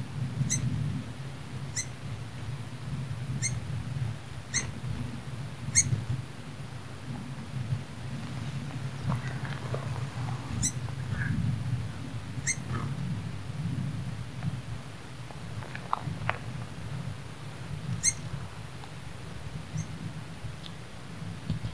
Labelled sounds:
Perija Metaltail (Metallura iracunda)